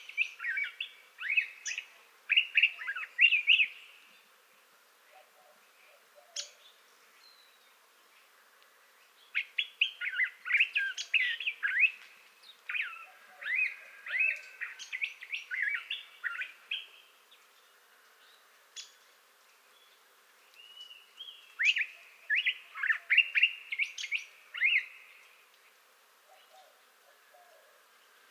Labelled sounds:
Curve-billed Thrasher (Toxostoma curvirostre)